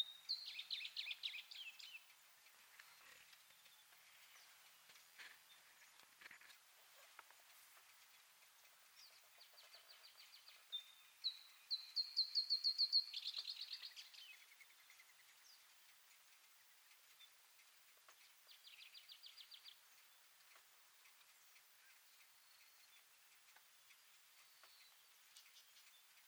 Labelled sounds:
Abert's Towhee (Melozone aberti)
- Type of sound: song